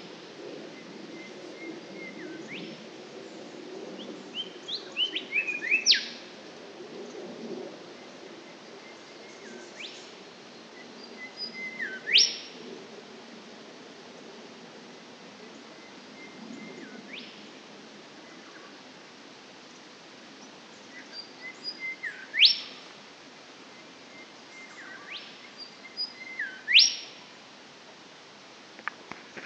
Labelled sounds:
Australian Golden Whistler (Pachycephala pectoralis)
- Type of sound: song